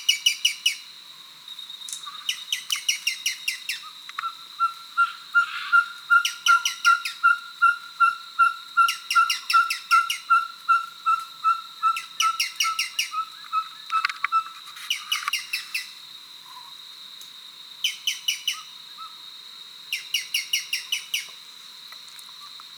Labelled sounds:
Pearly-vented Tody-Tyrant (Hemitriccus margaritaceiventer)